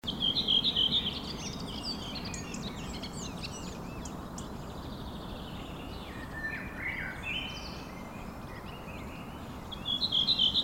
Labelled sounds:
Redwing (Turdus iliacus)
- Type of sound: song
- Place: Espoo, Helsinki, Uusimaa, Finland
- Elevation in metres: 20
- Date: 2008-07-02 06:30